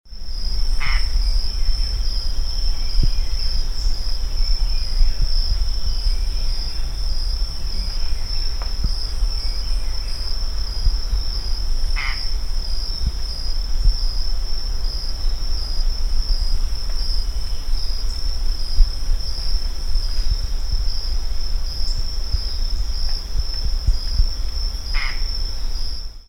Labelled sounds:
Golden-winged Manakin (Masius chrysopterus)
- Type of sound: song
- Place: RNA Arrierito Antioqueño, Anorí, Antioquia, Colombia
- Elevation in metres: 1400
- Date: 2010-01-27 16:10